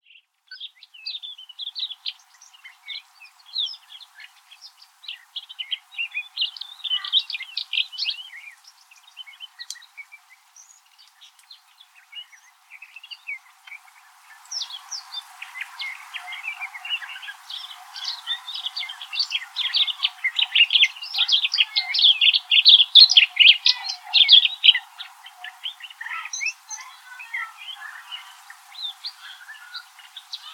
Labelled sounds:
Garden Warbler (Sylvia borin)
- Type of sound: song
- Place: City of Matlosana (near Klerksdorp), Southern DC, North West, South Africa
- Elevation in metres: 1400
- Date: 2021-02-28 15:00
- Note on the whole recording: This recording was from a dense bush in a farmyard. I have combined two clips as one was a bit noisy. The first has Orange River White-eye calling with the warbler in the background. The second portion is perhaps a bit clearer